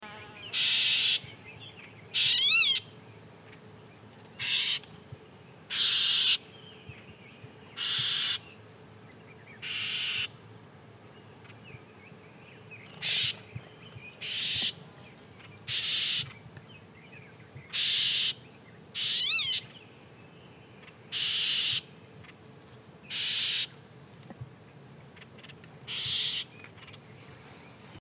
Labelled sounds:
Chinese Grassbird (Graminicola striatus)
- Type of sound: call
- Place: Tai Mo Shan, Tsuen Wan District, New Territories, Hong Kong SAR, China
- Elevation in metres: 600
- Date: 2013-05-06 17:15
- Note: Calling in response to playback of this call (taped on site). Very responsive, coming in to sit atop stunted dense bamboo. Probably the same bird as XC148666